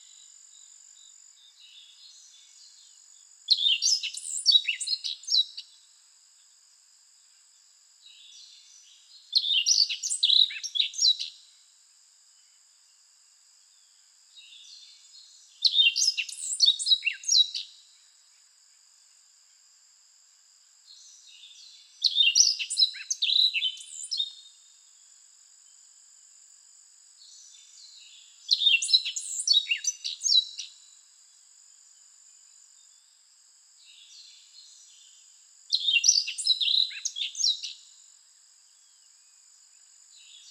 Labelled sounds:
Orange-billed Nightingale-Thrush (Catharus aurantiirostris)
- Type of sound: song